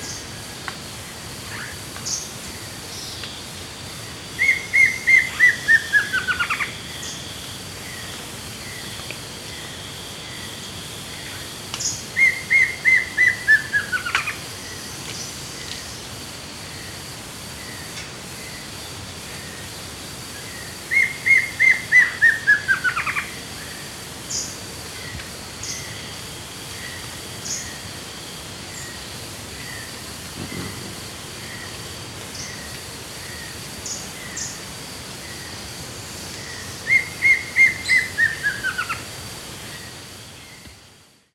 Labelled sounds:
Plain Antvireo (Dysithamnus mentalis)
- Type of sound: song